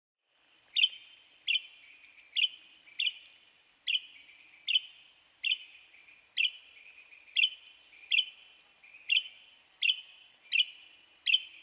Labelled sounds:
Carolina Wren (Thryothorus ludovicianus)
- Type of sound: call
- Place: Tosohatchee Wildlife Management Area, Orange County, Florida, United States
- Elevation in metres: 10
- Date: 2014-03-04 10:24
- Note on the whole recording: pair calling, same pair from XC169159